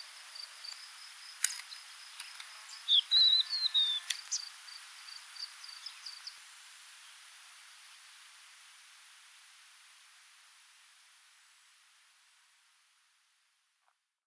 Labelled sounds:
Crested Lark (Galerida cristata)